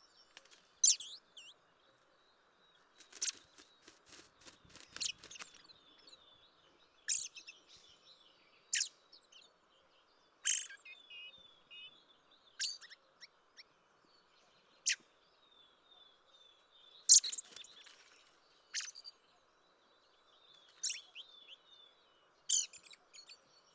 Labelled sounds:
Red-throated Thrush (Turdus ruficollis)
- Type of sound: song
- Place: Ider Gol, Mongolia
- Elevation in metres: 2230
- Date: 2013-05-25 05:03